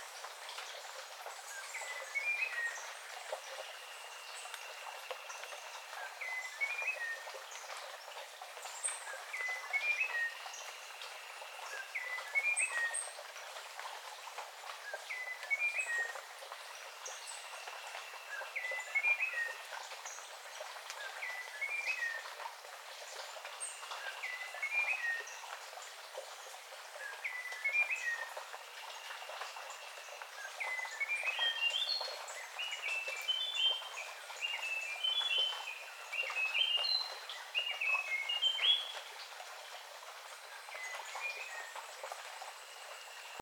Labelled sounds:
Munchique Wood Wren (Henicorhina negreti)
- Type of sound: song